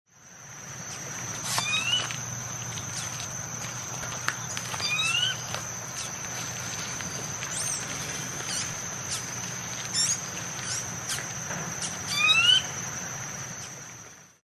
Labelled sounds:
Ecuadorian Thrush (Turdus maculirostris)
- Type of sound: call
- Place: Hacienda La Clementina, Los Ríos, Ecuador
- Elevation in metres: 20
- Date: 2011-04-08 17:00